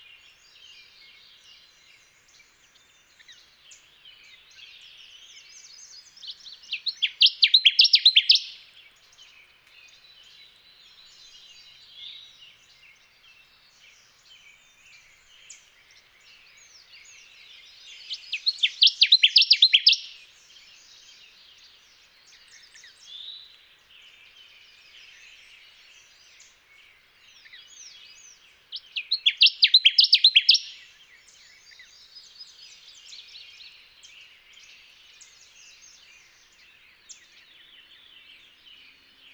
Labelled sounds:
Connecticut Warbler (Oporornis agilis)